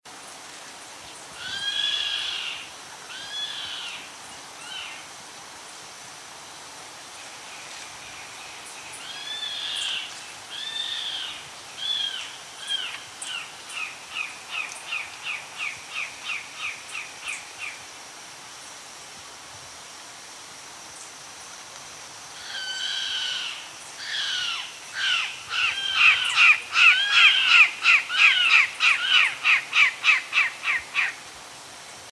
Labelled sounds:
Chimango Caracara (Milvago chimango)
- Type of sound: call, duet, territorial call
- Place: Piedra Azul Alto, Puerto Montt, Llanquihue, Los Lagos, Chile
- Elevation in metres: 100
- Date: 2020-03-01 12:21